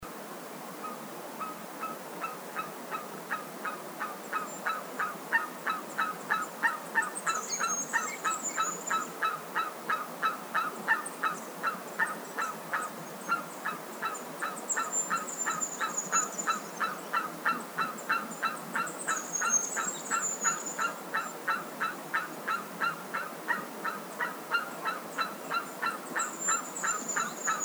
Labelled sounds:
Andean Guan (Penelope montagnii)
- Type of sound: call
- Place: Parque Natural Los Nevados, Colombia
- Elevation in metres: 3400
- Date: 2017-02-09 17:21